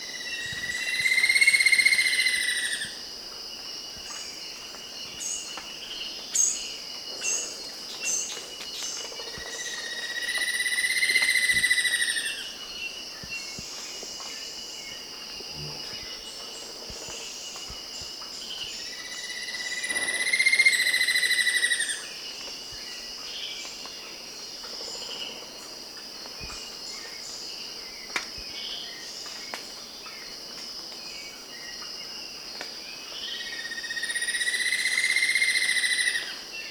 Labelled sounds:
Curve-billed Scythebill (Campylorhamphus procurvoides)
- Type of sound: song
- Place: Cristalino Jungle Lodge, MT, Brazil
- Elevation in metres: 260
- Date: 2013-09-08 06:30
- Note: Natural vocalization from Guadua bamboo